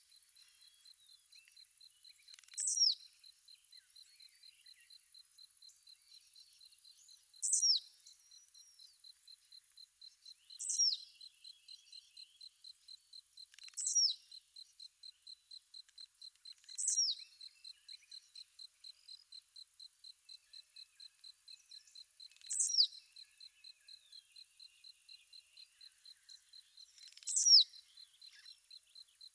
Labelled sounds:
Blue-black Grassquit (Volatinia jacarina)
- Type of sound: song